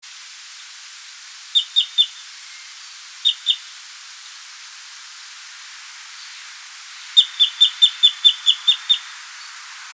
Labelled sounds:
Red Crossbill (Loxia curvirostra)
- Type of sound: call
- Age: adult
- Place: Camp Polk Meadow Preserve, Sisters, Deschutes County, Oregon, United States
- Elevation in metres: 900
- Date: 2020-02-29 13:35